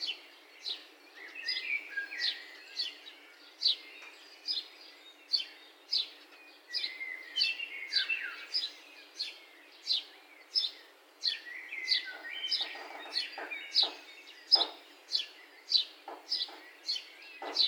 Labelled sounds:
House Sparrow (Passer domesticus)